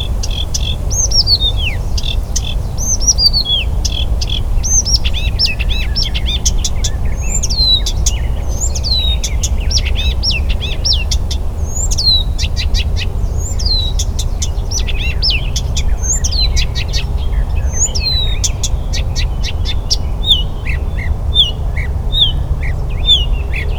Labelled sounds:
Blyth's Reed Warbler (Acrocephalus dumetorum)
- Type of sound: song